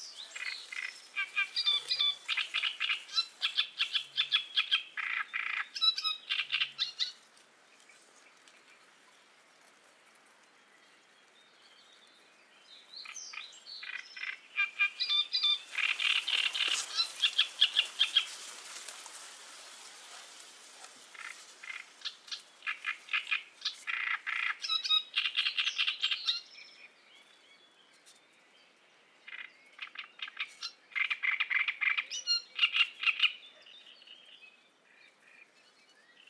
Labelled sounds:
Great Reed Warbler (Acrocephalus arundinaceus)
- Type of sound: song